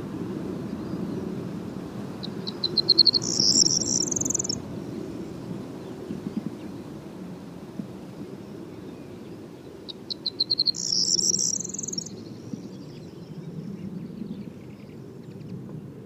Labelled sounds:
Corn Bunting (Emberiza calandra)
- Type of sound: song